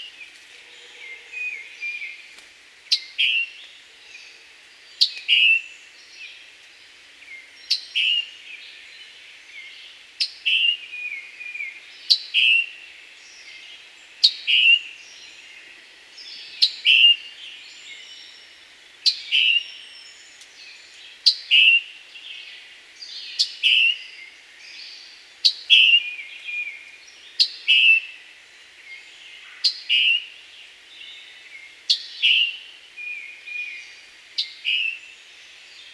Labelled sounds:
Scarlet Tanager (Piranga olivacea)
- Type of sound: alarm call